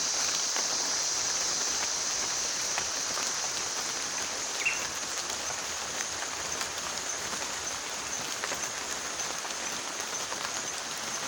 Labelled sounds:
Black-faced Antthrush (Formicarius analis)
- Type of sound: song